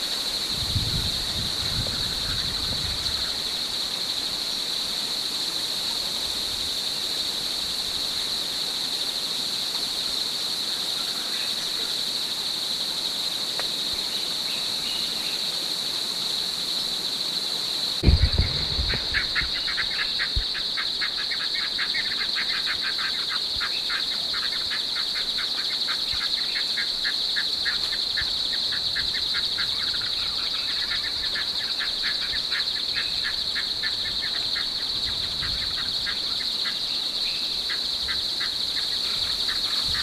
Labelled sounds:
Tanzanian Illadopsis (Illadopsis distans)